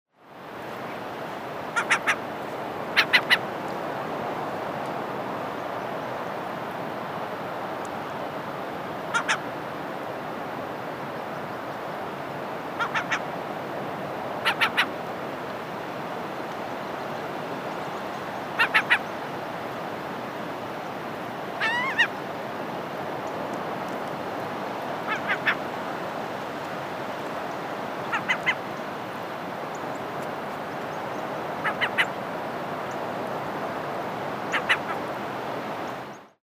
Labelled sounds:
Laughing Gull (Leucophaeus atricilla)
- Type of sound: call
- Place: Jetty Park, Port Canaveral, Florida, United States
- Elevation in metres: 0
- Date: 2017-09-13 07:32